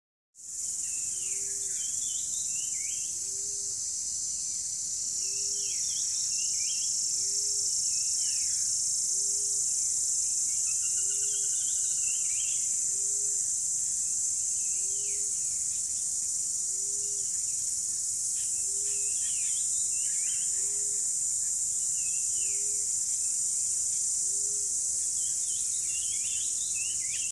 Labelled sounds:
Common Emerald Dove (Chalcophaps indica)
- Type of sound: call
- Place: Socorro Plateau, India
- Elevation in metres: 60
- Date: 2018-05-16 07:30
- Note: Kindly focus on the very low frequency repetitive hoot in the background .Foreground / ambient sounds are of oriental mappie robin and then a black rumped flameback. Ignore the ambient sounds of other birds. sounds like an owl